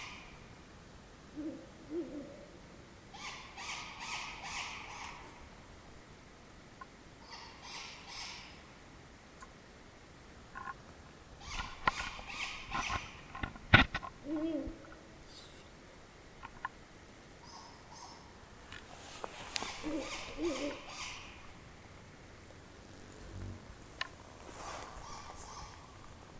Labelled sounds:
Ural Owl (Strix uralensis)
- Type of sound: call